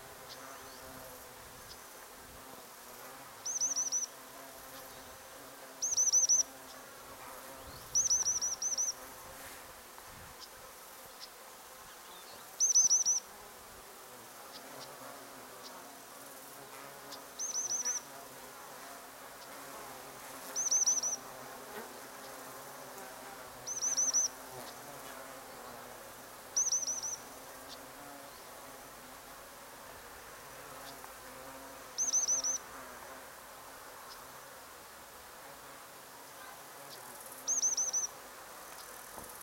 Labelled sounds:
Robin Accentor (Prunella rubeculoides)
- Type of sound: call